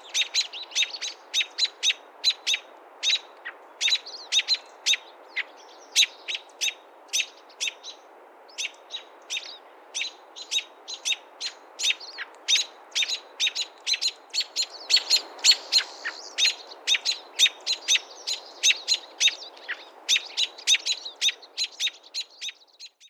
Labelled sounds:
American Robin (Turdus migratorius)